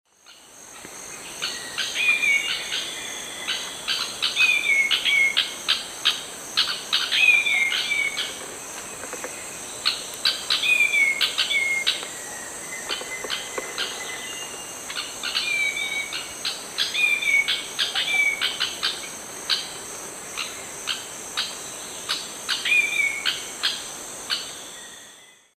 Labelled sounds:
Red-crowned Ant Tanager (Habia rubica)
- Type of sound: call, song
- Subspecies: rhodinolaema
- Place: Pastaza: Kapawi area, left bank Río Pastaza, Ecuador
- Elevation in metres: 250
- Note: Moore et al. 2013: Bird Sounds of Ecuador DVD 2 agitated birds